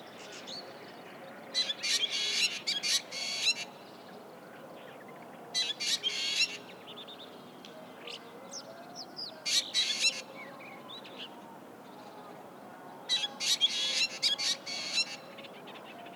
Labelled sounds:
Black Drongo (Dicrurus macrocercus)
- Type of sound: song